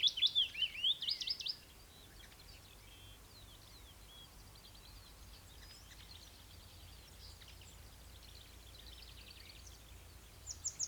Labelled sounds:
Willow Warbler (Phylloscopus trochilus)
- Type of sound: song